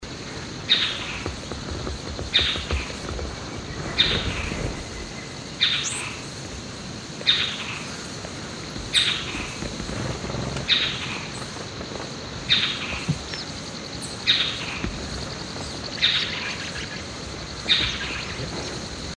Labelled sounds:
Zimmer's Tapaculo (Scytalopus zimmeri)
- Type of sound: song
- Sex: male
- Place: Chuquisaca: Portillo, Bolivia
- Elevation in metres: 2600
- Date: 1995-04-09
- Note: Collected (CBF 2791). Ref.: NK CXIB 603-614. In tall Podocarpus forest